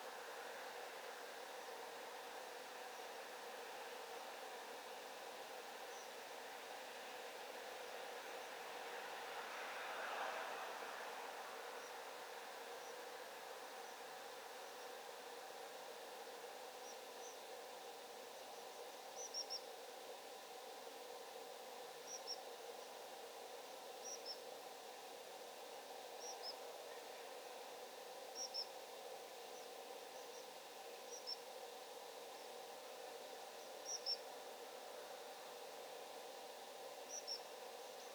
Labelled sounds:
Tree Pipit (Anthus trivialis)
- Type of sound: flight call, nocturnal flight call
- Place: Aljarafe (near Sanlúcar la Mayor), Sevilla, Andalucía, Spain
- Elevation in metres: 140
- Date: 2024-04-03 04:50
- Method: in the hand